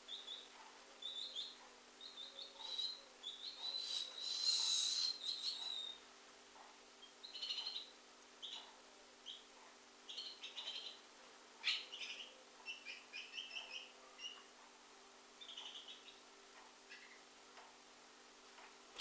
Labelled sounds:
Barn Swallow (Hirundo rustica)